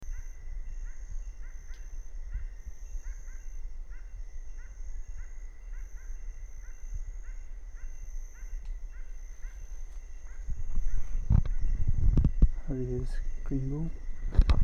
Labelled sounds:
Xavier's Greenbul (Phyllastrephus xavieri)